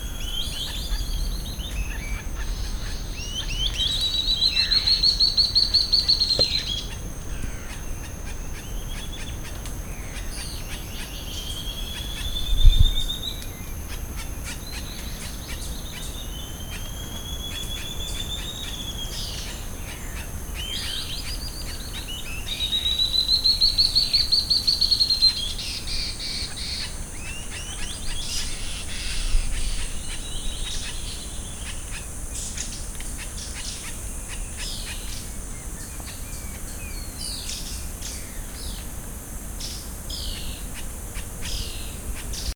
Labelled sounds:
Ocellated Antbird (Phaenostictus mcleannani)